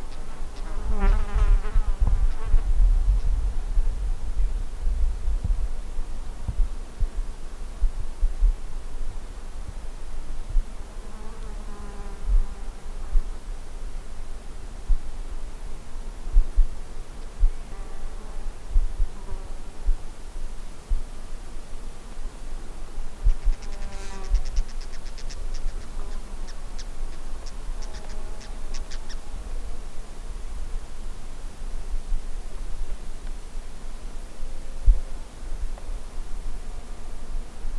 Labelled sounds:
Chestnut-collared Swift (Streptoprocne rutila)
- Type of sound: flight call